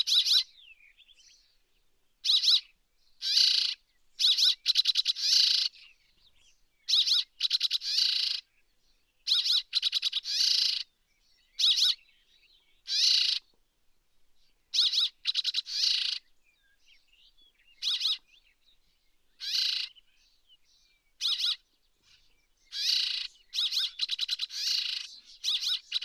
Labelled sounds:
Rock Sparrow (Petronia petronia)
- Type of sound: song